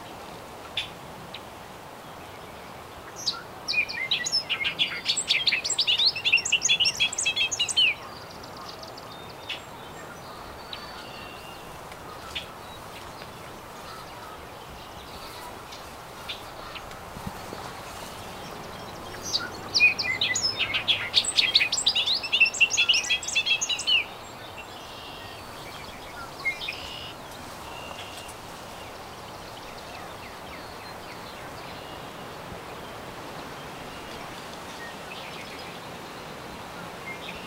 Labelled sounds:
Bobolink (Dolichonyx oryzivorus)
- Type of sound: song